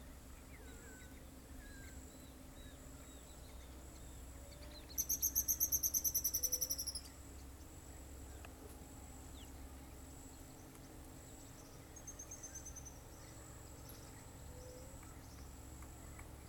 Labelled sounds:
White-bellied Piculet (Picumnus spilogaster)
- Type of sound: song
- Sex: female, male
- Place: left bank of Rio Uraricuera, just east of BR-174, Roraima, Brazil
- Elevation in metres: 80
- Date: 2013-02-04 06:56
- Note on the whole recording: Distance to mic. 4m. Male singing after playback of self (XC122698), with female responding in distance at c.20m. Tapping on branches by mal audible between songs. Last song phrase loudest, as bird moves position to face mic. Same birds as XC122699 + XC122700